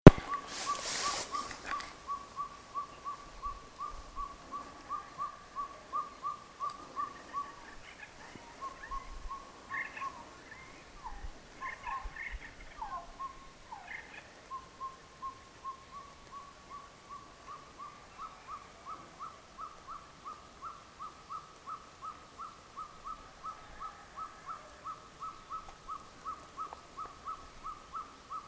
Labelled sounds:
Costa Rican Pygmy Owl (Glaucidium costaricanum)
- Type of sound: call
- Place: Volcan Irazu National Park, Costa Rica
- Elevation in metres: 3000
- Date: 2019-03-10 04:00